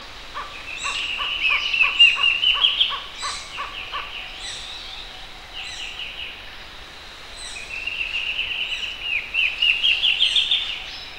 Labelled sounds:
Dusky Antbird (Cercomacroides tyrannina)
- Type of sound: song
- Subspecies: crepera
- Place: Bonampak, Chiapas, Mexico
- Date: 2003-04-10 10:45
- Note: ID certainty 100%. (Archiv. tape 165 side A track 15 seq. A)